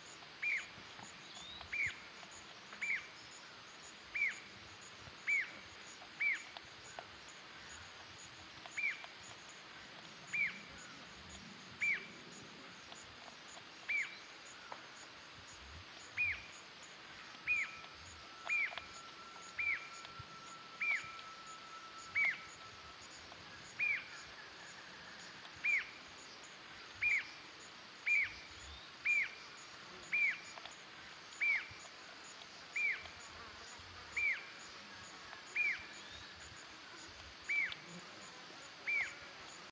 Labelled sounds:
Paradise Jacamar (Galbula dea)